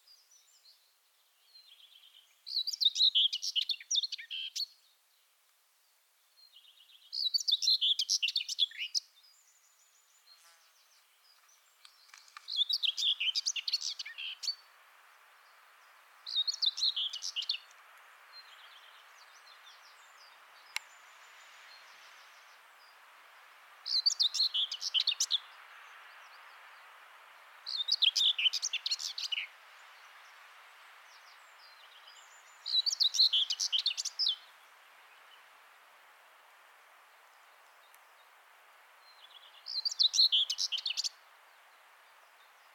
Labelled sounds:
Common Whitethroat (Curruca communis)
- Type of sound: song